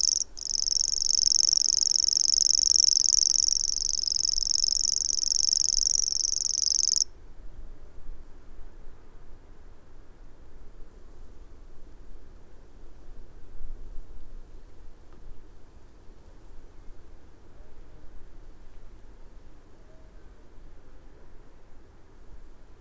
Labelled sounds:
Common Grasshopper Warbler (Locustella naevia)
- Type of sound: song